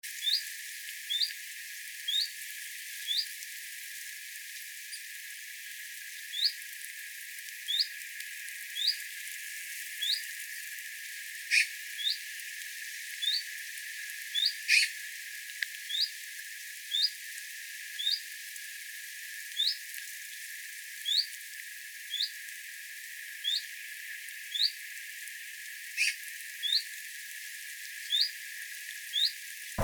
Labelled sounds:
Common Chiffchaff (Phylloscopus collybita)
- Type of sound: call
- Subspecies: abietinus
- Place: Ryksha, Russian Federation
- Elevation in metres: 120
- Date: 2014-08-31 09:00